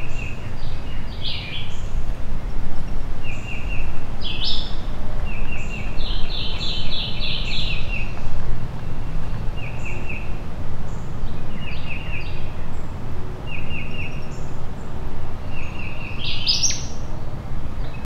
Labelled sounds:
Acadian Flycatcher (Empidonax virescens)
- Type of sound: song